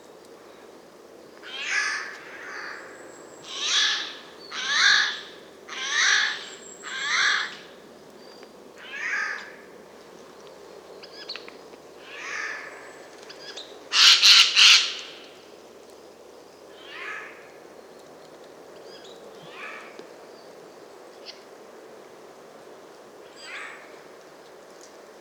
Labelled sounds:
Eurasian Jay (Garrulus glandarius)